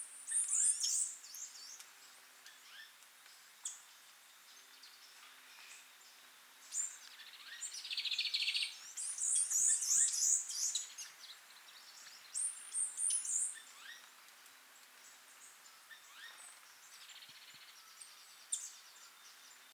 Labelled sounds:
Black-fronted Brushfinch (Atlapetes nigrifrons)